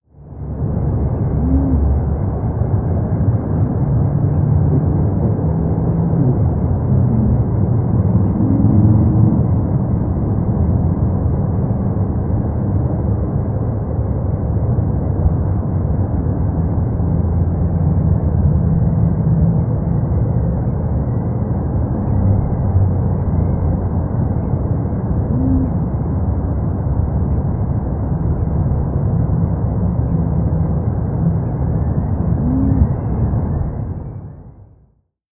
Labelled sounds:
Rufous Owl (Ninox rufa)
- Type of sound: call
- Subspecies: queenslandica
- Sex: male
- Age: adult
- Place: Cairns, Queensland, Australia
- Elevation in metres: 0
- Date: 2018-07-06 21:25
- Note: Very soft hooting from male near incubating female in city park. Low-pass filtered. Location approximate. Presumed marginata (queenslandica) on geographic basis only